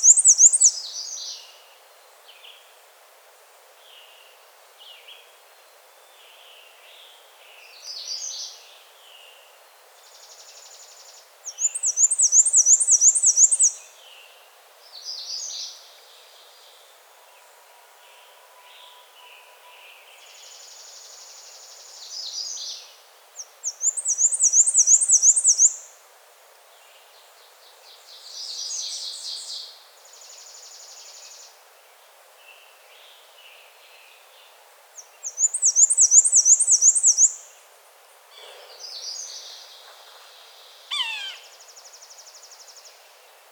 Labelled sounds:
Black-and-white Warbler (Mniotilta varia)
- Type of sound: song